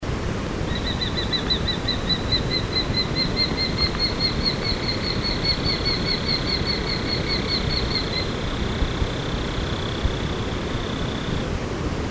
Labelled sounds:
Paramo Tapaculo (Scytalopus opacus)
- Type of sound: call, song
- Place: Tungurahua: 1 km SE Lag. del Tambo, Cordillera de los Llanganates, Ecuador
- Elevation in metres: 3700
- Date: 1992-05-03 17:00
- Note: Llanganates, Tungurahua province. Tape ref. ILA 399-403